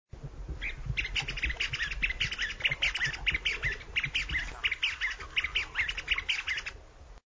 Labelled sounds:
Greater Wagtail-Tyrant (Stigmatura budytoides)
- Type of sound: call, song
- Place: Laguna Capitan, Cuenca Upper Yacare Sur, Dpto Presidente Hayes, Paraguay
- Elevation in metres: 120
- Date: 2002-09-25 08:00